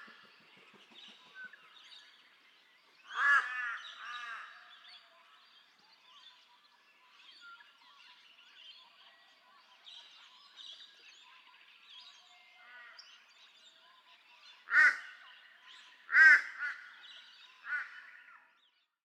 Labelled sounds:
Torresian Crow (Corvus orru)
- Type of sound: call